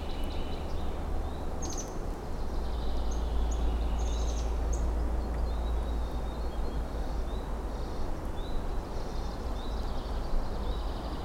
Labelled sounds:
Yellowhead (Mohoua ochrocephala)
- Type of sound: song